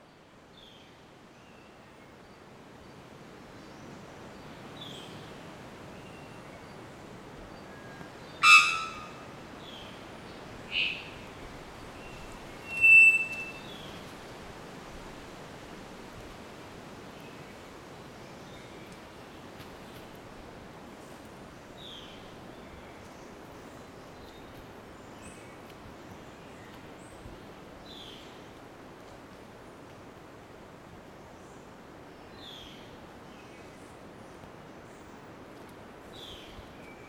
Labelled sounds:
Three-wattled Bellbird (Procnias tricarunculatus)
- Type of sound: song
- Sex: male
- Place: Monteverde, Provincia de Puntarenas, Costa Rica
- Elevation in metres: 1400
- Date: 2021-07-17 08:30